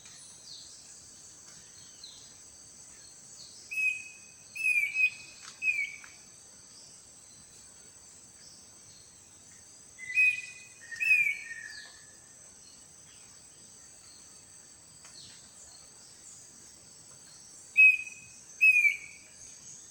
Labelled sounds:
Chestnut-backed Antbird (Poliocrania exsul)
- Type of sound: song